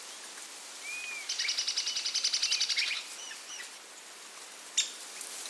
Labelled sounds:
Ladder-backed Woodpecker (Dryobates scalaris)
- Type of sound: call
- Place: Cañón Cieneguilla, Alamos, Sonora, Mexico
- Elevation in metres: 550
- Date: 2013-12-14 07:30
- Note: Whinny and pik call. Came in to whistled imitation of Ferruginous Pygmy-Owl